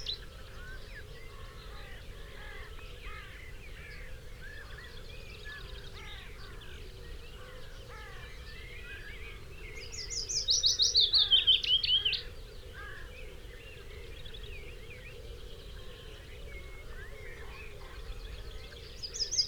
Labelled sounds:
Willow Warbler (Phylloscopus trochilus)
- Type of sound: song